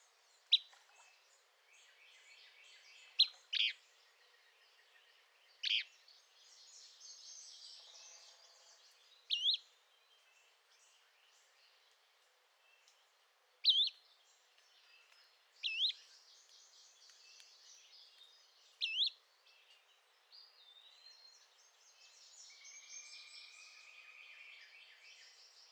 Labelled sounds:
Alder Flycatcher (Empidonax alnorum)